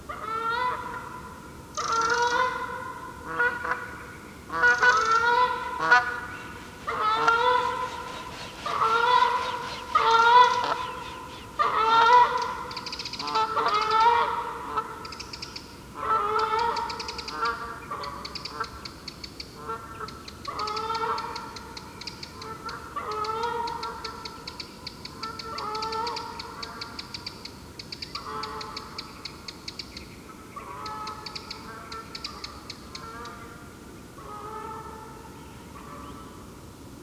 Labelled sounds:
Canada Goose (Branta canadensis)
- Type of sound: flight call
- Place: Forêt Domaniale de Rambouillet (near Saint-Léger-en-Yvelines), Yvelines, Île-de-France, France
- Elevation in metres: 140
- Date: 2018-03-21 08:00